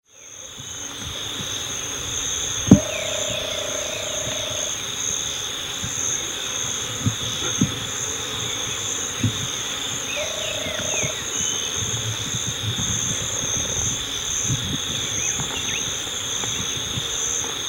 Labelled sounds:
Red-headed Barbet (Eubucco bourcierii)
- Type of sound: song
- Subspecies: orientalis
- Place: Zamora-Chinchipe: NNE Chito, Ecuador
- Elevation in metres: 1435
- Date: 1997-01-03 15:50